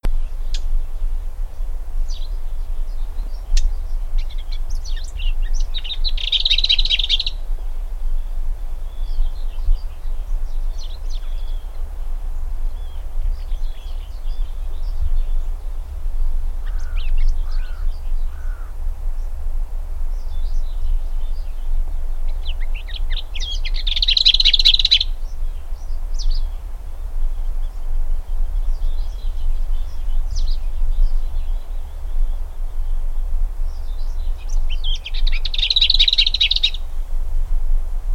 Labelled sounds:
Lesser Whitethroat (Curruca curruca)
- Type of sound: call, song
- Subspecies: curruca
- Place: Totten, Anholt, Norddjurs Municipality, Central Denmark Region, Denmark
- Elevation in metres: 0
- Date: 2014-06-01 07:00